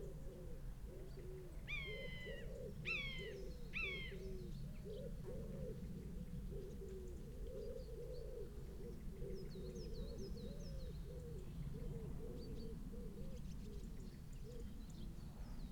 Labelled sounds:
Common Buzzard (Buteo buteo)
- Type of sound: call